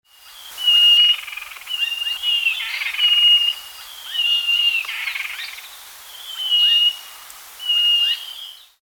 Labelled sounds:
Yellow-billed Cacique (Amblycercus holosericeus)
- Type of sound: duet
- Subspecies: australis
- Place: Napo: 'Cabañas San Isidro', 1-2 km SW Cosanga, Ecuador
- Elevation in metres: 2040